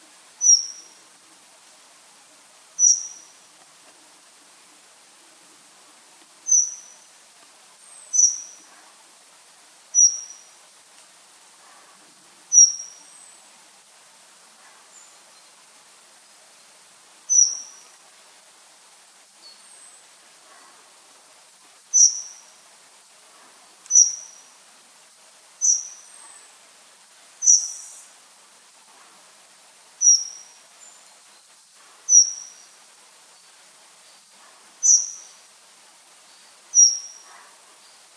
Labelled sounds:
Dunnock (Prunella modularis)
- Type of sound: begging call
- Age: juvenile
- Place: Ostholstein (near Ahrensbök), Schleswig-Holstein, Germany
- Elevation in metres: 50
- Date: 2019-07-25 10:30
- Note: young bird, Seldom heard before that loud and continued for minutes, but pictures give no doubt. At the edge of a beechwood on a sunny day